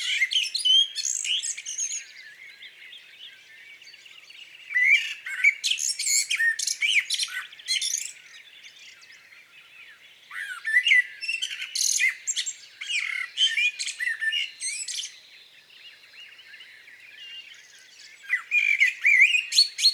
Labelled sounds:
Common Blackbird (Turdus merula)
- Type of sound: song